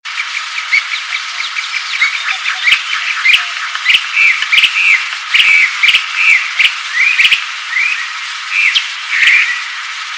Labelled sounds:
Nutting's Flycatcher (Myiarchus nuttingi)
- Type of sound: call
- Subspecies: inquietus
- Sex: male
- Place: Sandy Wash, Bill Williams River National Wildlife Refuge, Mohave County, Arizona, United States
- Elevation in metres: 150
- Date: 2015-06-15 07:30
- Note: Territorial dispute with Brown-crested Flycatcher. Same individual as XC278008, XC278009, and XC278011. Possibly a pair of Nutting's Flycatchers in the area. Amplification, low and high-pass filters used in Audacity